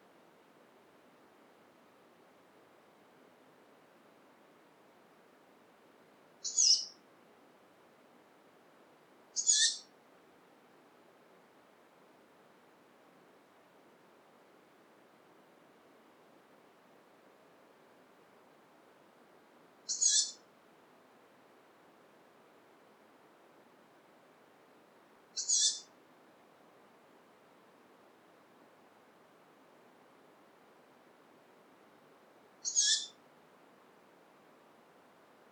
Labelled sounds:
Tawny Owl (Strix aluco)
- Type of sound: begging call